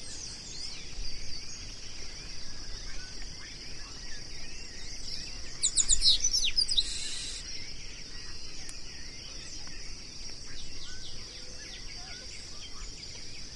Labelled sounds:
Chestnut-capped Blackbird (Chrysomus ruficapillus)
- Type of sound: song